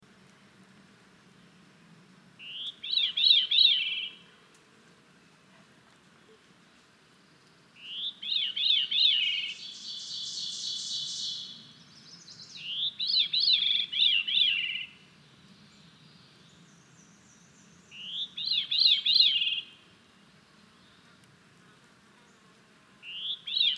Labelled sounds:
Veery (Catharus fuscescens)
- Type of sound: call, song
- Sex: male
- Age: adult
- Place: Lancy Brook Wetlands Brookline / Mason, Hillsborough County, New Hampshire, United States
- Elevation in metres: 110
- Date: 2020-06-26 10:30